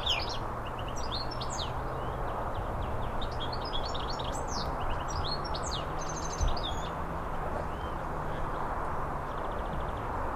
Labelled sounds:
European Goldfinch (Carduelis carduelis)